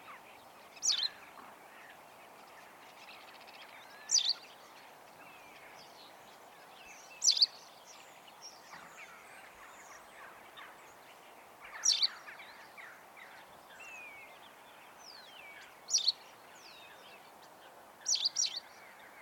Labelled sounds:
White Wagtail (Motacilla alba)
- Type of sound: call
- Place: Arrondissement d’Ath (near Bernissart), Hainaut, Wallonia, Belgium
- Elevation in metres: 20
- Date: 2021-05-02 16:00